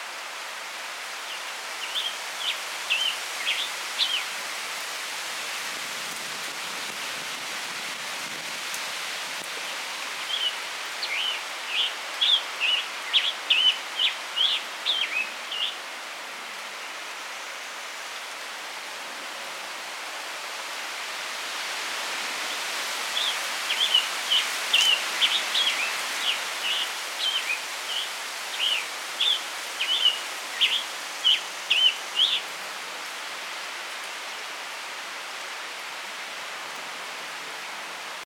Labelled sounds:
Scarlet Tanager (Piranga olivacea)
- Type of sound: song